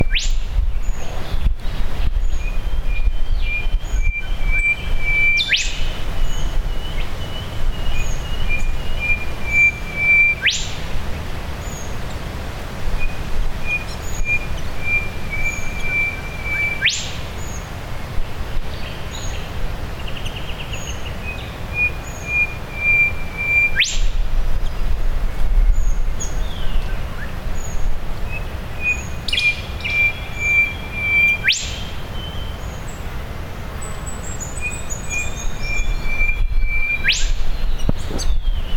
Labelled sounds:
Australian Golden Whistler (Pachycephala pectoralis)
- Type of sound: call, song
- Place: Lerderderg, Hepburn Shire, Victoria, Australia
- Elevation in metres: 650
- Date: 2019-11-11 09:45